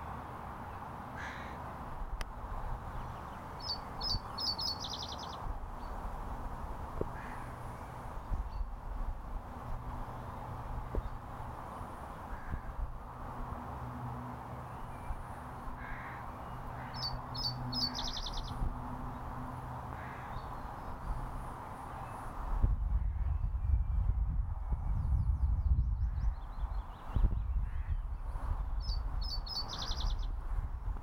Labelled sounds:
Common Reed Bunting (Emberiza schoeniclus)
- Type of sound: song